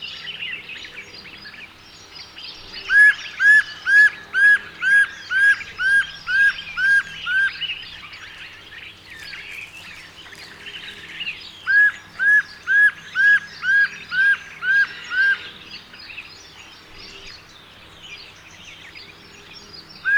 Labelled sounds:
Black Scimitarbill (Rhinopomastus aterrimus)
- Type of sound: song